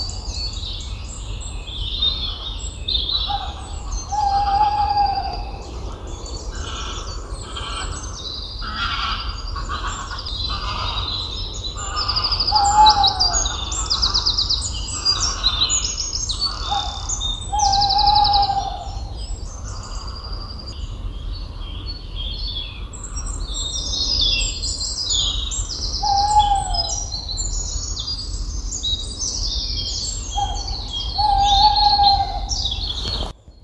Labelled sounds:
Tawny Owl (Strix aluco)
- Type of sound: song